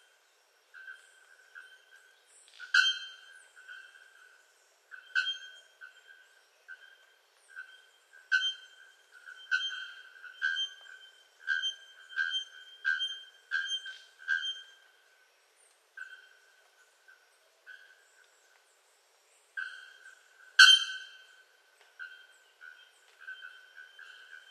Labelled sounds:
Bare-throated Bellbird (Procnias nudicollis)